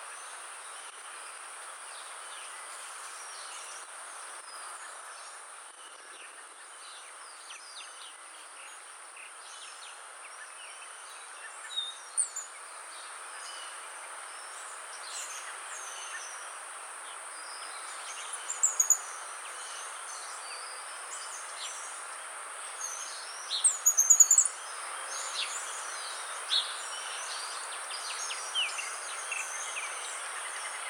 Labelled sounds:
Bronzed Cowbird (Molothrus aeneus)